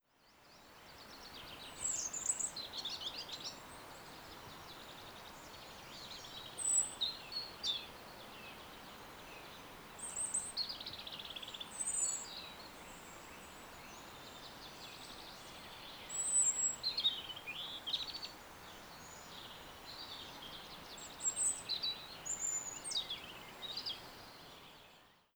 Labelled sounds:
European Robin (Erithacus rubecula)
- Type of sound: imitation, song
- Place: Nenzing (near Gurtis), Bludenz, Vorarlberg, Austria
- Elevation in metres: 950
- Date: 2024-03-19 10:00
- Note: imitation/mimicry: Barn Swallow (Hirundo rustica), Chiffchaff (Phylloscopus collybita)